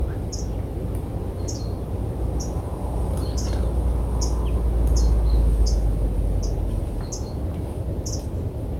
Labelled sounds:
Arctic Warbler (Phylloscopus borealis)
- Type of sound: call
- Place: Poull Brac (Ouessant), Finistère, Bretagne, France
- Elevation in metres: 20
- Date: 2022-10-27 11:30